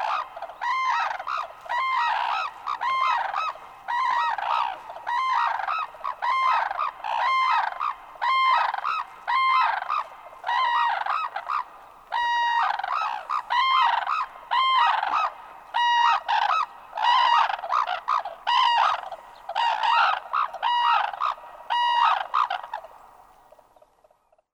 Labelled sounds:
Red-crowned Crane (Grus japonensis)
- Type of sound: song